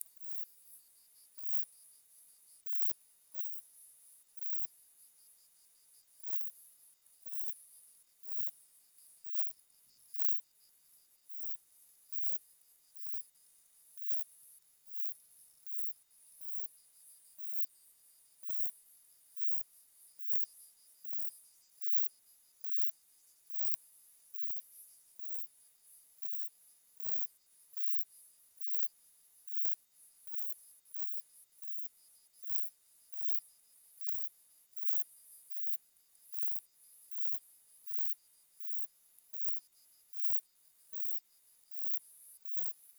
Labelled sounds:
Lucasinova nigromarginata
- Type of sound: calling song
- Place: Arrondissement de Béziers (near Vendres), Hérault, Occitanie, France
- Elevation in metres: 0
- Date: 2023-07-10 17:30